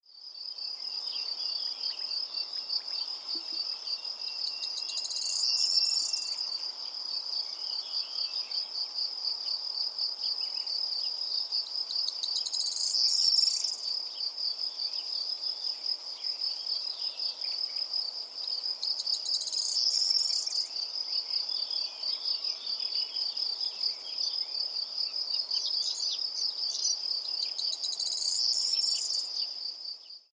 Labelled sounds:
Corn Bunting (Emberiza calandra)
- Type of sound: song
- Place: Ribeiras do Támega, Tamaguelos, Oímbra, Galicia, Spain
- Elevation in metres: 360
- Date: 2022-05-13 18:00
- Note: On a post in the meadows aside the river